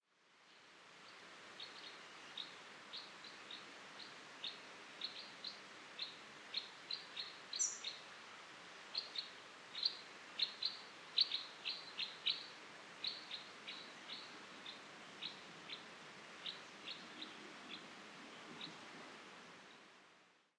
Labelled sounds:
Red Crossbill (Loxia curvirostra)
- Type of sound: flight call
- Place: Umeå stad, Västerbottens län, Sweden
- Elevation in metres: 10
- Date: 2021-08-28 16:00